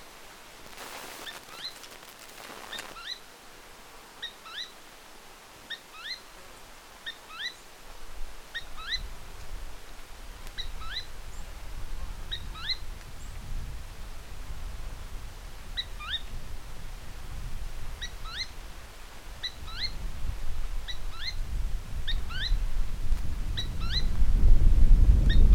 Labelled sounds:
Rufous Spinetail (Synallaxis unirufa)